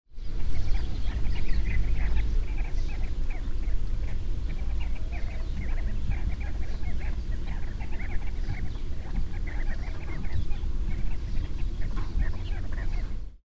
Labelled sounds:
Chestnut-bellied Sandgrouse (Pterocles exustus)
- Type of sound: flight call
- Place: Oman, Mudayy
- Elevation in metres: 550
- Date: 2023-01-24 09:30